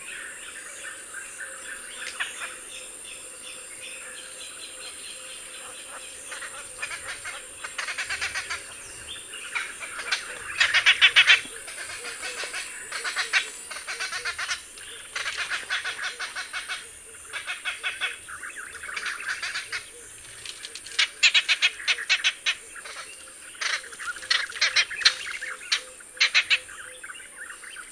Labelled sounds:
Swamp Palm Bulbul (Thescelocichla leucopleura)